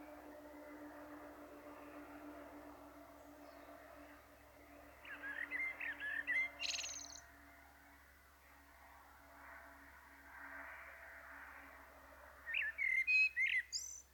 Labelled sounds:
Common Blackbird (Turdus merula)
- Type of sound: song